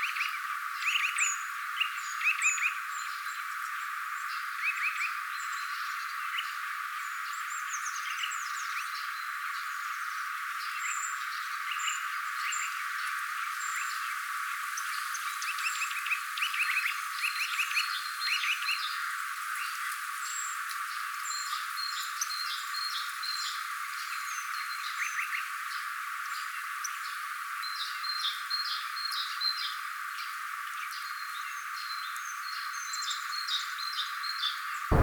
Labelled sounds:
Eurasian Nuthatch (Sitta europaea)
- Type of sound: call